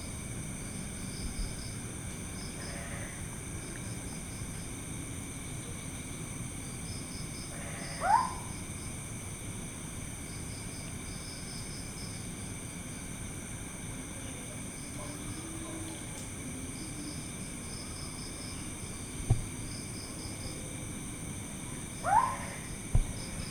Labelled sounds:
Sunda Scops Owl (Otus lempiji)
- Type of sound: song